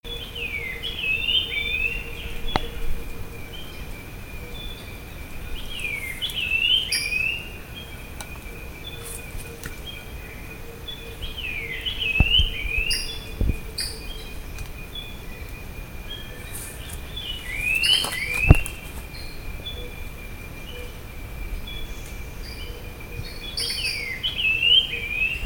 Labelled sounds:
Honeyguide Greenbul (Baeopogon indicator)
- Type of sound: song
- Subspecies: leucurus
- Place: Tiwai Island Wildlife Sanctuary, Sierra Leone
- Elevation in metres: 130
- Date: 2022-12-06 09:30